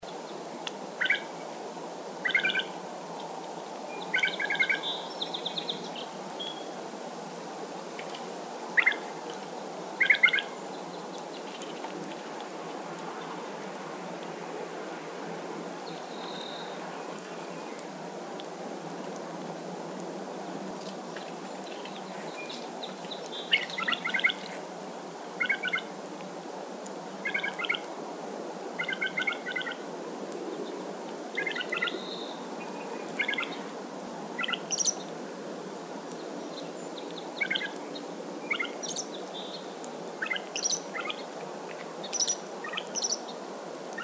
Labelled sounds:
Northern Shrike (Lanius borealis)
- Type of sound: call, song
- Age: adult
- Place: Sillery, Communauté-Urbaine-de-Québec, Québec, Canada
- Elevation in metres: 50
- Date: 2020-04-24 07:32
- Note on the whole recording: Same individual featured in XC550442